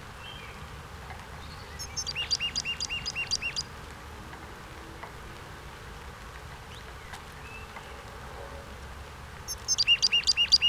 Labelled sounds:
Willow Tit (Poecile montanus)
- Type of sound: alarm call